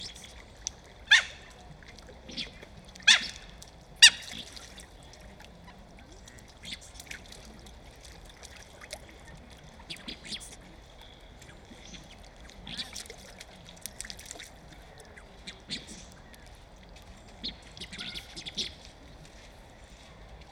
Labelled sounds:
Mandarin Duck (Aix galericulata)
- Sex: female, male
- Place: Sanssouci Park (near Potsdam), Brandenburg, Germany
- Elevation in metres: 30
- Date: 2015-10-19 17:00
- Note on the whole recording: courtship calls of several males (grunts) courting females (barks)